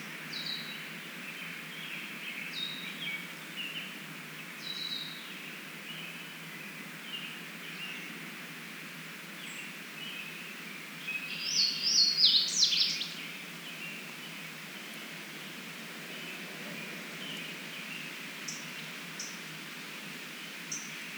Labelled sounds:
Louisiana Waterthrush (Parkesia motacilla)